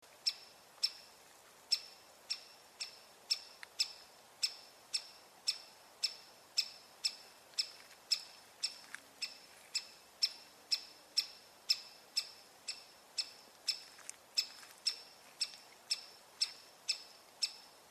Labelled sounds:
Great Spotted Woodpecker (Dendrocopos major)
- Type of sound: call
- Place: Königstuhl Heidelberg, Germany
- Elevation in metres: 550
- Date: 2018-12-30 10:58